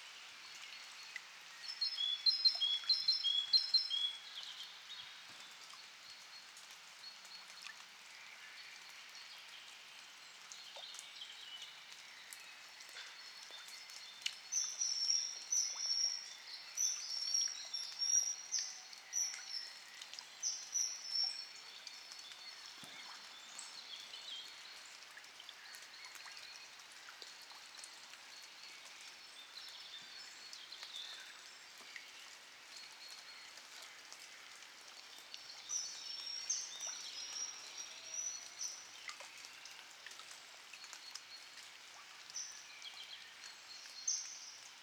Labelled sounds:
Great Tit (Parus major)
- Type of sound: song